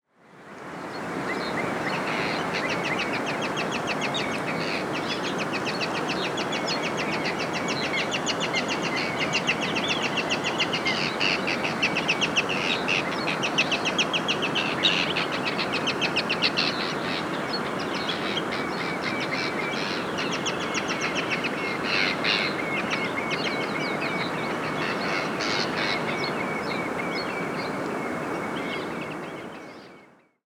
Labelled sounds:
Arctic Tern (Sterna paradisaea)
- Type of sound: call
- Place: Storsjödeltat, Ljungdalen Jämtland, Sweden
- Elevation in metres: 550
- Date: 2022-06-02 07:30